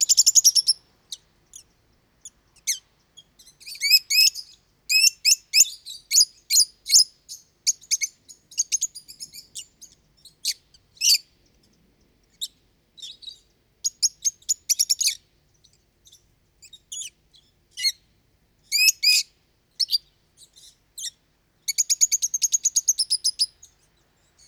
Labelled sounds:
Rosy-faced Lovebird (Agapornis roseicollis)
- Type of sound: call